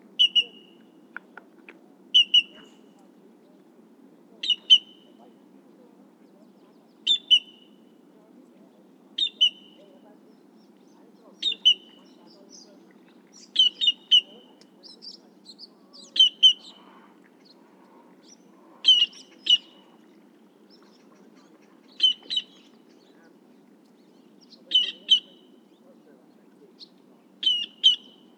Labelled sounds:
Virginia Rail (Rallus limicola)
- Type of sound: song